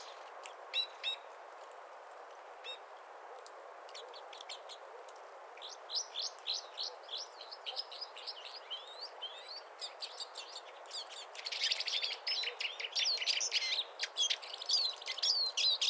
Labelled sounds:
Two-barred Crossbill (Loxia leucoptera)
- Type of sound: song